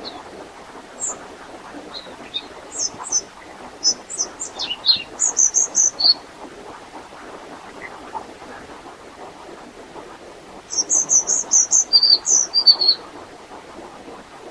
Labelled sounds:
Semicollared Flycatcher (Ficedula semitorquata)